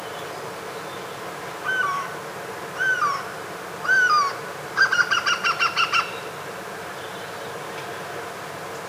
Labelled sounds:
Great Spotted Cuckoo (Clamator glandarius)
- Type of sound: nocturnal flight call
- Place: Montpellier, Hérault, Occitanie, France
- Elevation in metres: 40
- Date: 2023-03-21 02:49